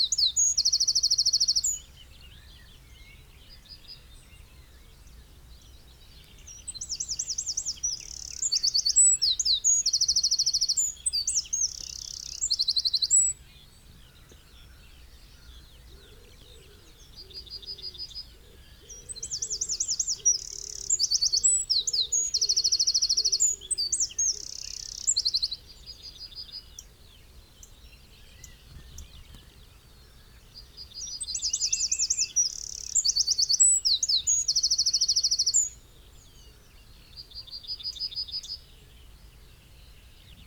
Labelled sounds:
Eurasian Wren (Troglodytes troglodytes)
- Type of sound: song